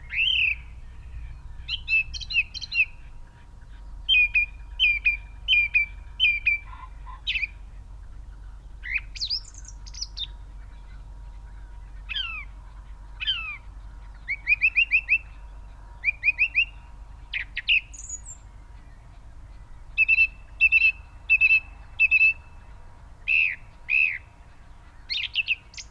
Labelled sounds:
Song Thrush (Turdus philomelos)
- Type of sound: song